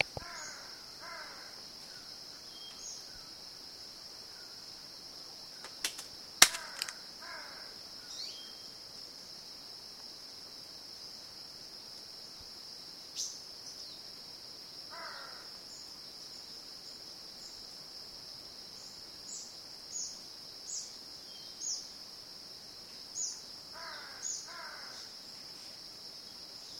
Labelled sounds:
Large-billed Crow (Corvus macrorhynchos)
- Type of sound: song
- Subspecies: macrorhynchos
- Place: Bukapiting, Alor Island, Nusa Tenggara, Indonesia
- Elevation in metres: 10
- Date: 2012-08-06 07:30